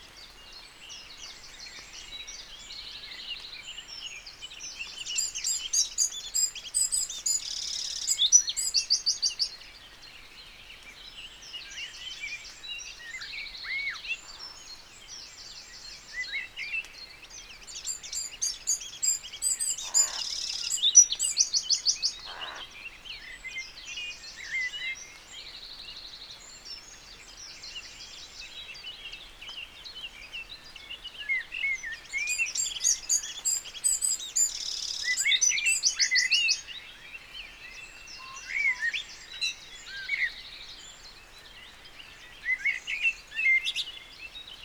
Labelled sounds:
Eurasian Wren (Troglodytes troglodytes)